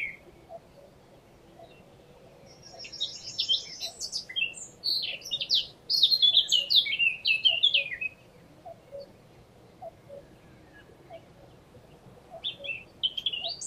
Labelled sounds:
Eurasian Blackcap (Sylvia atricapilla)
- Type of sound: song